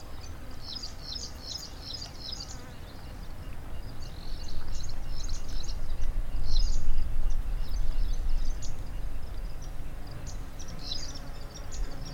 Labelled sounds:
Graceful Prinia (Prinia gracilis)
- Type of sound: song
- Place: Salalah, Dhofar Governorate, Oman
- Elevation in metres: 110
- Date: 2023-10-30 17:00